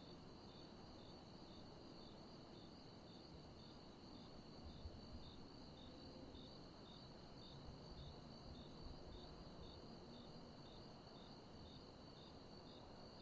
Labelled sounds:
Great Horned Owl (Bubo virginianus)
- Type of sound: begging call